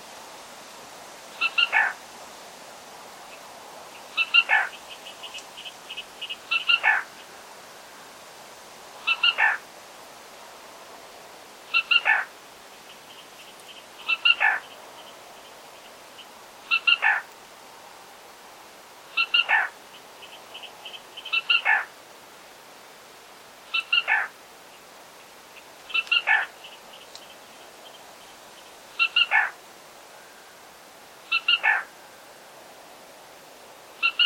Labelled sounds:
Black Rail (Laterallus jamaicensis)
- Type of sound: song